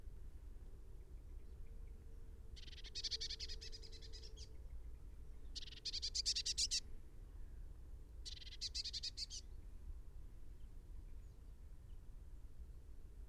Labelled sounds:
Eurasian Blue Tit (Cyanistes caeruleus)
- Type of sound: call
- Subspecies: obscurus
- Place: Ryedale District (near Helperthorpe), North Yorkshire, England, United Kingdom
- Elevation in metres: 80
- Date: 2024-02-08 08:24